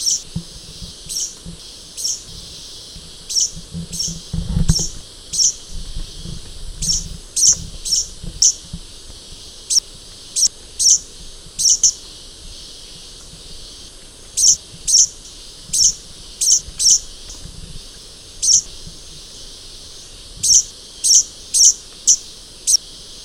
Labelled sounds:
Long-billed Hermit (Phaethornis longirostris)
- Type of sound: song